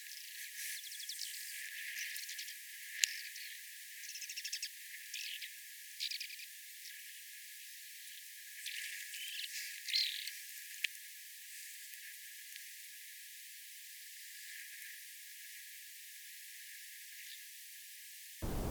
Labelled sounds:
Mediterranean Short-toed Lark (Alaudala rufescens)
- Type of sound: song